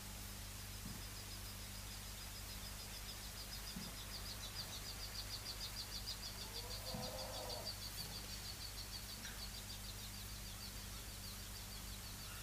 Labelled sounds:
Mallard (Anas platyrhynchos)
- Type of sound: call
- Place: Pléhédel, Côtes-d'Armor, Bretagne, France
- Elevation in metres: 90
- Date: 2020-09-30 01:00